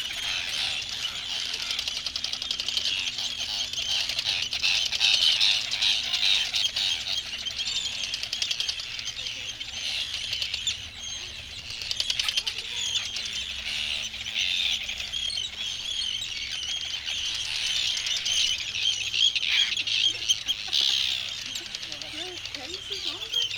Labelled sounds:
Arctic Tern (Sterna paradisaea)